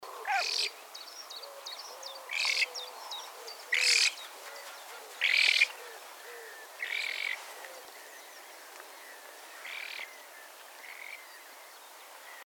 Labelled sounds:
Eurasian Spoonbill (Platalea leucorodia)
- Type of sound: begging call
- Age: juvenile
- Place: Snipes Marsh, Cley Marshes, Norfolk, England, United Kingdom
- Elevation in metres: 0
- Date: 2023-07-08 18:45
- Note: Two juveniles chasing an adult on the ground, one (2?) begging, then in the second half, still begging as they flew off. Same birds as in XC816203, XC816204